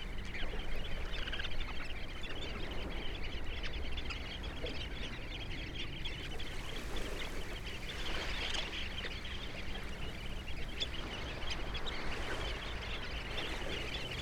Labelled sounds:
Sanderling (Calidris alba)
- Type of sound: call